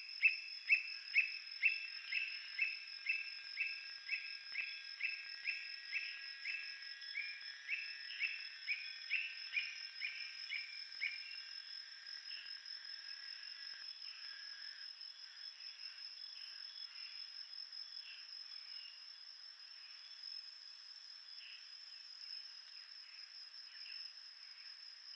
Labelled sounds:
Squirrel Cuckoo (Piaya cayana)
- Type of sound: song